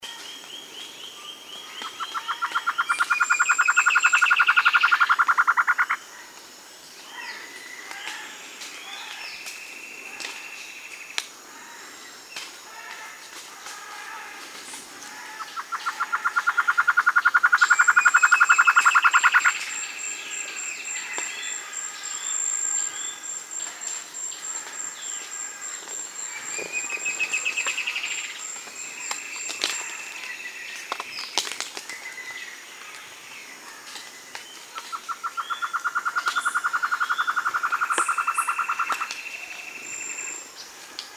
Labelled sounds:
Amazonian Antshrike (Thamnophilus amazonicus)
- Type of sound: song
- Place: Cristalino Jungle Lodge, MT, Brazil
- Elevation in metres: 260
- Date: 2000-09-12 07:14
- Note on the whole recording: transitional, riverside forest